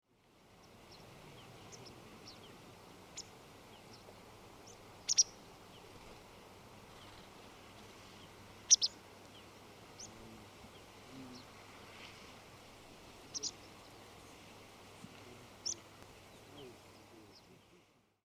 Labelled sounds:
White Wagtail (Motacilla alba)
- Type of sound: call
- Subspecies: personata
- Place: Mankhan, Khovd, Mongolia
- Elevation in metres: 1300
- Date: 2022-09-03 08:30